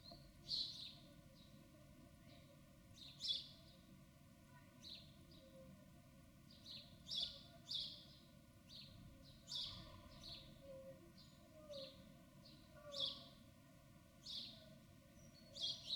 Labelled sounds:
House Sparrow (Passer domesticus)